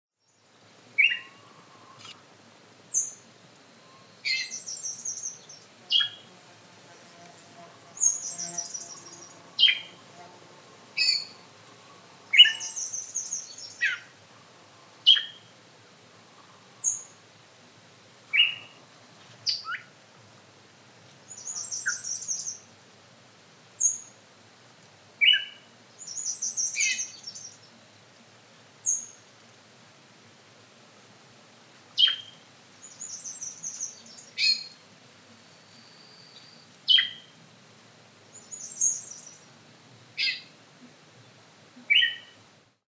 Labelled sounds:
Blue-and-white Mockingbird (Melanotis hypoleucus)
- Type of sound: song
- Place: Parque Ecologico: Volcan San Pedro, Guatemala
- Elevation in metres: 1800
- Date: 2008-10-04